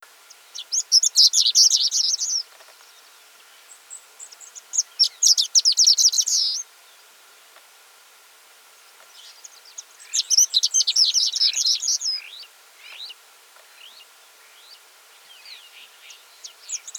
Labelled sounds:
Foxy Lark (Calendulauda alopex)
- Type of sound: song
- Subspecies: intercedens
- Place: Samburu National Reserve, Samburu County, Kenya
- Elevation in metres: 850
- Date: 2018-04-08 09:21